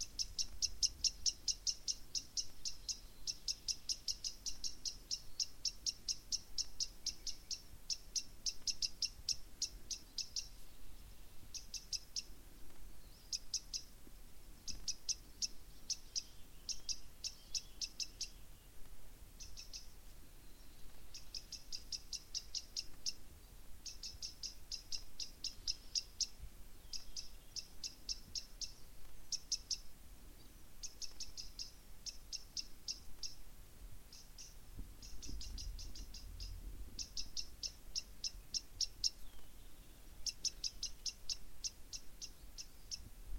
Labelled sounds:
Scarlet-tufted Sunbird (Nectarinia johnstoni)
- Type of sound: call